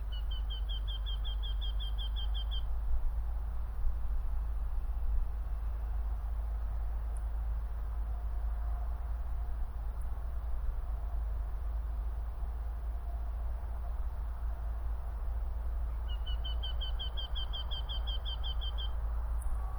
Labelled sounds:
Eurasian Wryneck (Jynx torquilla)
- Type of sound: song